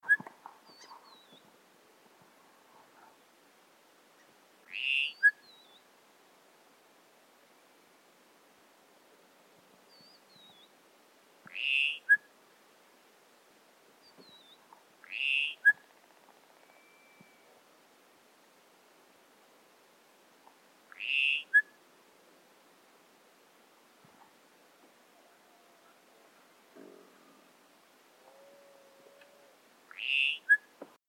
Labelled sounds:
Bokmakierie (Telophorus zeylonus)
- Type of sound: song
- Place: Klerksdorp, Southern DC, North West, South Africa
- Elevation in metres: 1500
- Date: 2018-09-26 06:00
- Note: In open short grassy area